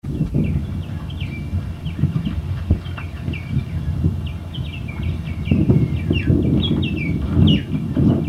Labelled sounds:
Red-winged Starling (Onychognathus morio)
- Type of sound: song
- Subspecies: morio
- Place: Grootvaderbosch, Swellendam, South Africa
- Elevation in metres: 200
- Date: 2008-01-17
- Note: Several birds in the top of a gum with some wind noise